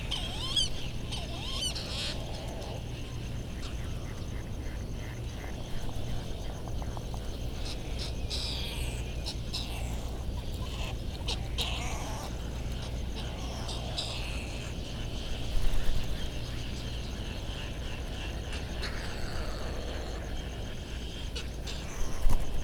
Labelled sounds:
Bonin Petrel (Pterodroma hypoleuca)